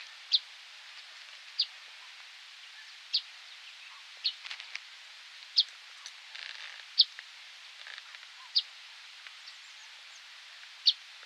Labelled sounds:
Rufous-collared Sparrow (Zonotrichia capensis)